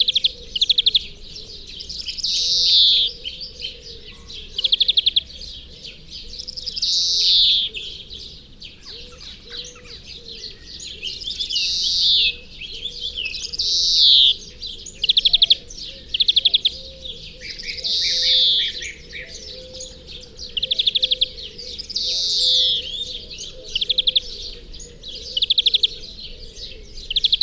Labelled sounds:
European Greenfinch (Chloris chloris)